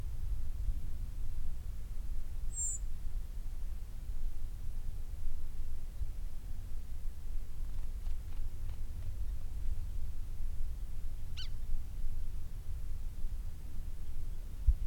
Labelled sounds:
Canyon Towhee (Melozone fusca)
- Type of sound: call
- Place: Tanque de Emergencia, Coahuila, Mexico
- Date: 2005-12-28 8:30